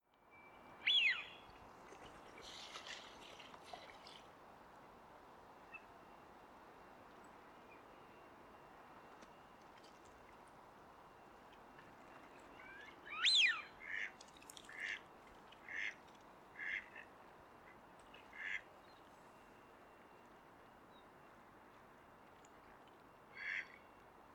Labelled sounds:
Eurasian Wigeon (Mareca penelope)
- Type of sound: call
- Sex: female, male
- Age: adult
- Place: Castlemartyr Wood, Cork, County Cork, Ireland
- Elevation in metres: 10
- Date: 2021-12-18 13:07
- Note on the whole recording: Calls from male and female Eurasian Wigeon indulging in courtship behaviour. Noise reduction applied, otherwise as recorded